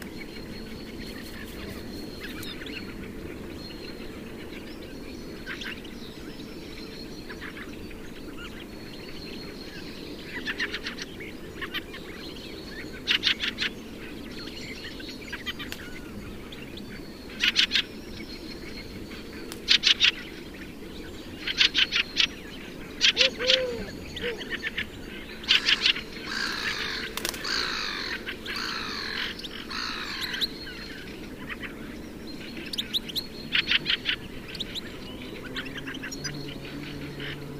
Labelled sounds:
Eurasian Collared Dove (Streptopelia decaocto)